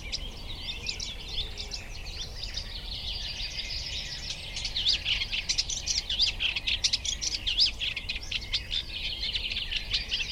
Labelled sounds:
Red-backed Shrike (Lanius collurio)